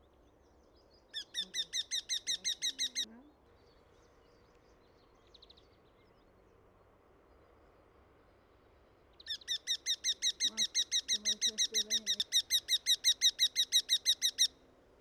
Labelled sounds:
Eurasian Wryneck (Jynx torquilla)
- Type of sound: song